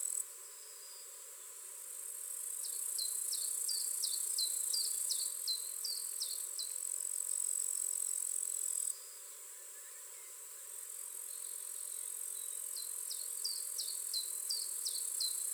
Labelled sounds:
Common Chiffchaff (Phylloscopus collybita)